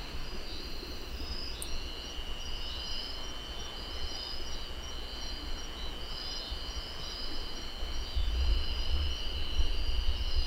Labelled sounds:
Mottled Owl (Strix virgata)
- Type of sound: call